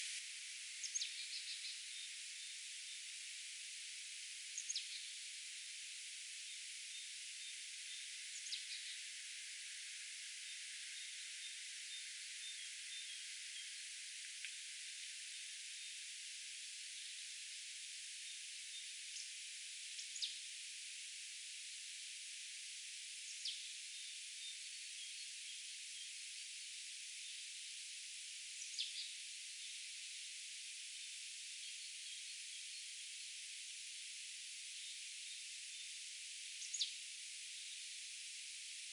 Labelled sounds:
Marsh Tit (Poecile palustris)
- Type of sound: call
- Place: Siebentischwald, Augsburg, Bavarian Swabia, Bavaria(katta 1), Germany
- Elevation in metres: 500
- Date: 2016-02-14 11:00